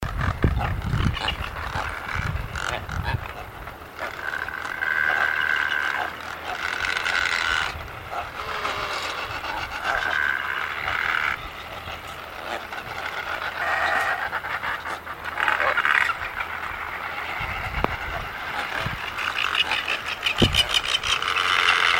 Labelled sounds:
Red-footed Booby (Sula sula)
- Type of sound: call
- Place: Kailua, Honolulu County, Hawaii, United States
- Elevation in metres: 50
- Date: 2014-12-20 18:00